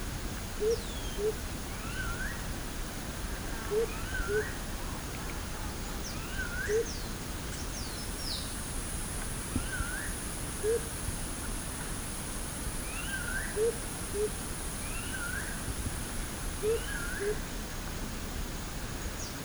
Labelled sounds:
Blue-capped Motmot (Momotus coeruliceps)
- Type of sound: song